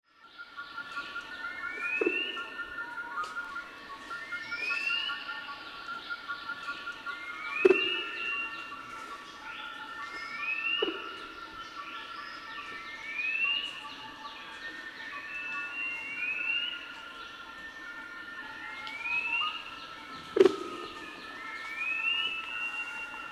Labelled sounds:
Green-breasted Pitta (Pitta reichenowi)
- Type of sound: display
- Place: Kibale National Park, Western Region, Uganda
- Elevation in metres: 1300
- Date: 2018-07-25 06:55
- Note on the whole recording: wing drum during a flight hop display from a different bird than in XC430448